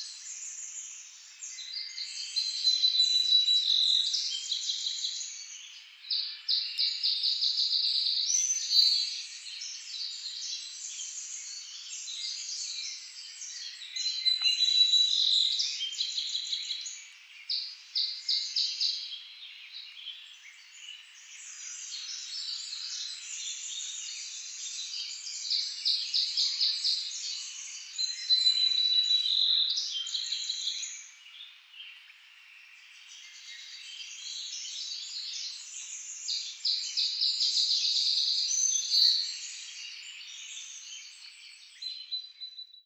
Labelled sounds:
Swainson's Thrush (Catharus ustulatus)
- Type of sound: song